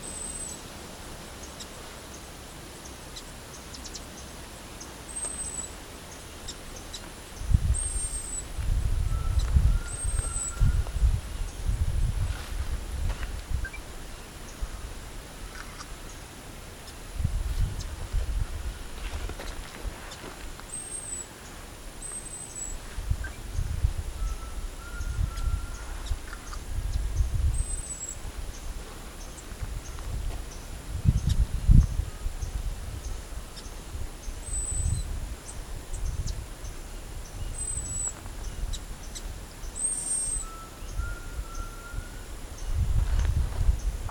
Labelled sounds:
Masked Tanager (Stilpnia nigrocincta)
- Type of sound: song